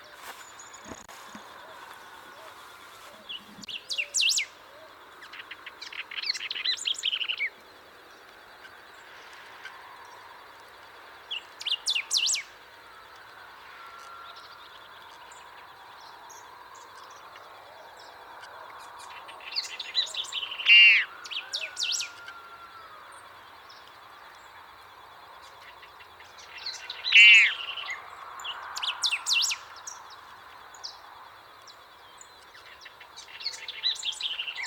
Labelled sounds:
Suiriri Flycatcher (Suiriri suiriri)